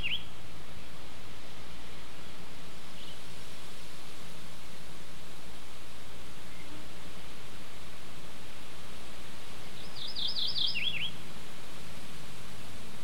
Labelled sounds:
Mourning Warbler (Geothlypis philadelphia)
- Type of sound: song